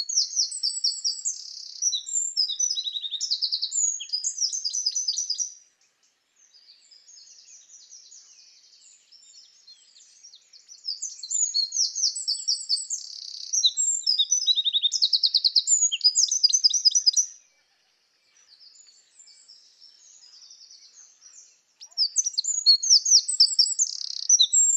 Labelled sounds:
Eurasian Wren (Troglodytes troglodytes)
- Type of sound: song